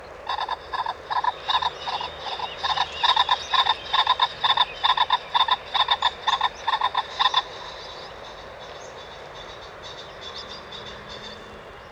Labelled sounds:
Common Pheasant (Phasianus colchicus)
- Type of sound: flight call
- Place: Gif-sur-Yvette, Essonne, Île-de-France, France
- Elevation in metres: 70
- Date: 2020-12-15 17:30